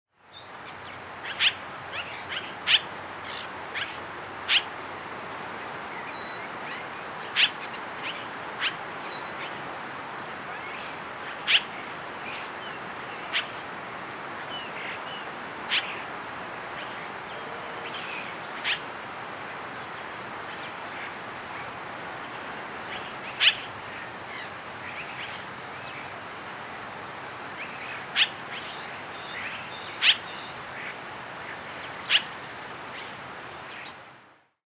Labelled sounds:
Yellow-billed Magpie (Pica nuttalli)
- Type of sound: call
- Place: Lone Tree Rd (near Hollister), San Benito County, California, United States
- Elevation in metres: 170
- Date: 2017-01-25 07:41